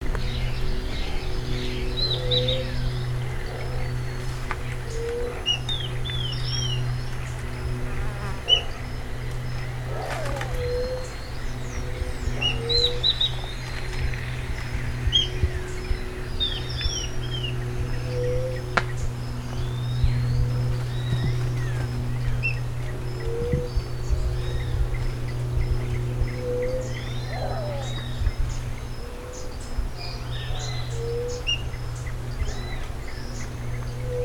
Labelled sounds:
Pale-tipped Inezia (Inezia caudata)
- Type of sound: call
- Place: Boa Vista, Boa Vista, Roraima, Brazil
- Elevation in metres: 70
- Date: 2017-01-27 17:00